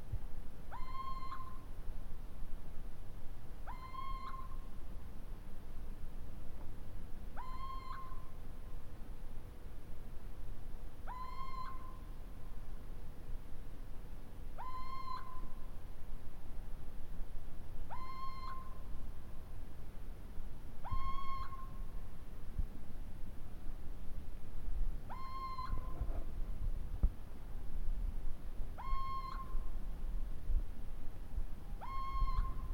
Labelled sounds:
Little Owl (Athene noctua)
- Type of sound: song